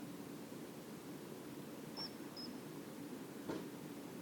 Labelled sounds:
Common Kingfisher (Alcedo atthis)
- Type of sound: flight call, nocturnal flight call
- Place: Goeree-Overflakkee (near Ooltgensplaat), Goeree-Overflakkee, Zuid-Holland, Netherlands
- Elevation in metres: 0
- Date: 2021-04-12 23:27